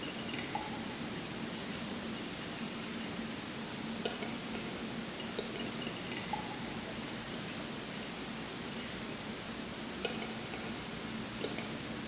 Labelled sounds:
Western Capercaillie (Tetrao urogallus)
- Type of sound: song